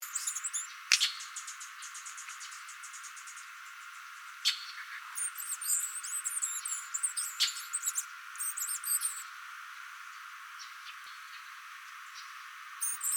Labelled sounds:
Bee Hummingbird (Mellisuga helenae)
- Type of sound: call, flight call, song
- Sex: female, male
- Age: juvenile
- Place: Bermejas, E of Playa Giron, Cienfuegos, Cuba
- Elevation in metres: 10
- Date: 2015-01-01 08:38
- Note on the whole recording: In flowering bushes/trees and non-flowering trees adjacent in 'hedgerow' bordered on one side by field, and other by small dirt road, in midst of farmland, approx. 500m on other side of road from Bermejas Reserve. Mixed group of 6, females/males, juveniles/adults, though no full adult males; group active and interacting with each other. Recording filtered to remove very high and low frequency noise, particularly road noise